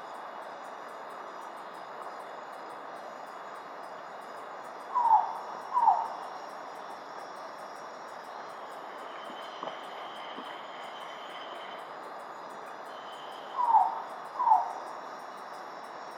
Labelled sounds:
Papuan Boobook (Ninox theomacha)
- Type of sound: song